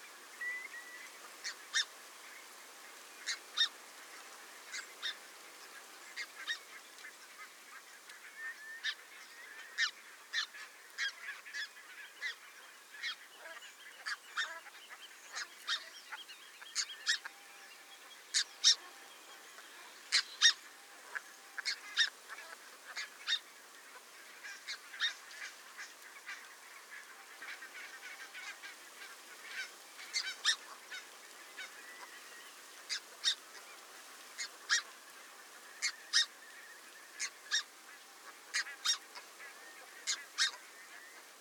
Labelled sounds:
Red-breasted Goose (Branta ruficollis)
- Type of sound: call